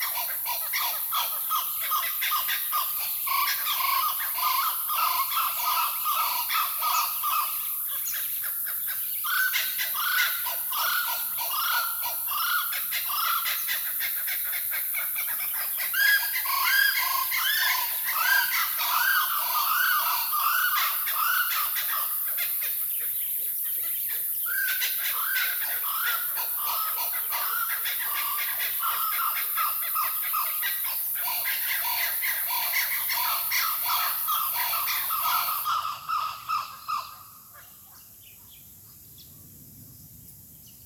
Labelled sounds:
Blue-winged Kookaburra (Dacelo leachii)